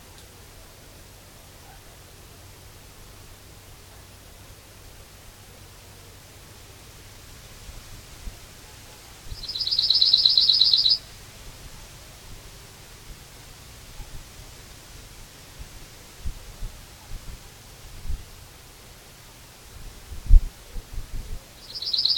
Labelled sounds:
Cirl Bunting (Emberiza cirlus)
- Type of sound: song